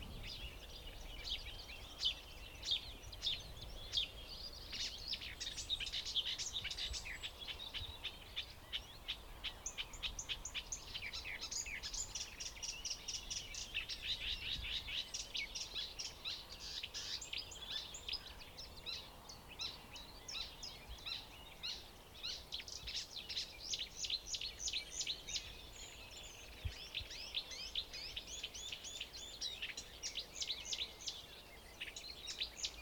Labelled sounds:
Marsh Warbler (Acrocephalus palustris)
- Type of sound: song